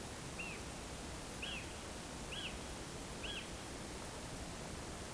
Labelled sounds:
Little Owl (Athene noctua)
- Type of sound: "mew", call
- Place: Chavenay, Yvelines, Île-de-France, France
- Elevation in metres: 80
- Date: 2020-05-05 02:00